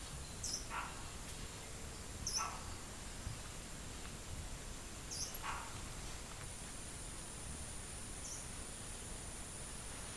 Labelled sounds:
Planalto Hermit (Phaethornis pretrei)
- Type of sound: flight call
- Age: adult
- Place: Estreito, Maranhão Fazenda Monte pio, Brazil
- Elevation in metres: 240
- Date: 2023-07-08 15:08
- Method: in the hand